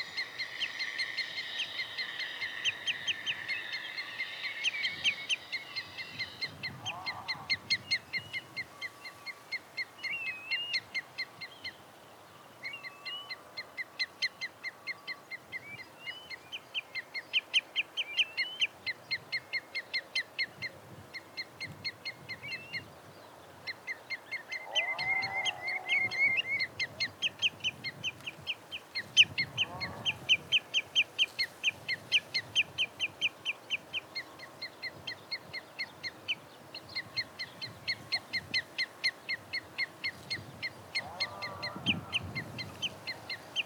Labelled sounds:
Common Redshank (Tringa totanus)
- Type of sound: call